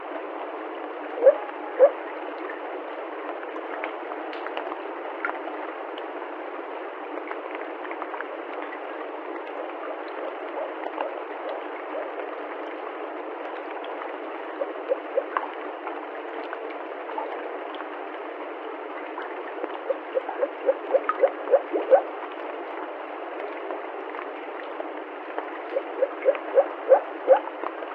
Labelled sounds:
Moor Frog (Rana arvalis)
- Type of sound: advertisement call
- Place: Gmina Dąbrówka (near Kuligów), Powiat wołomiński, Województwo mazowieckie, Poland
- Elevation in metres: 80
- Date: 2011-04-13 20:30